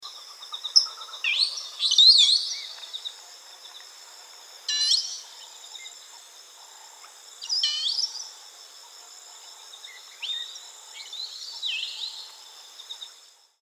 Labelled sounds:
Meyer's Parrot (Poicephalus meyeri)
- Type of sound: flight call
- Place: Kasanka National Park, Zambia
- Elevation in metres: 1200
- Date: 2020-04-02